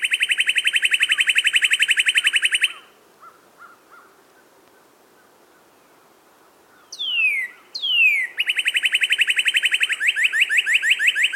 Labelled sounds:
Northern Cardinal (Cardinalis cardinalis)
- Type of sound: song